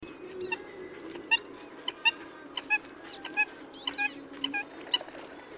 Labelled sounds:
American Coot (Fulica americana)
- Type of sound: call
- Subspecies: americana
- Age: adult
- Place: Parque Espejo de los Lirios, Mexico
- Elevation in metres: 2300
- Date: 2021-10-08 09:00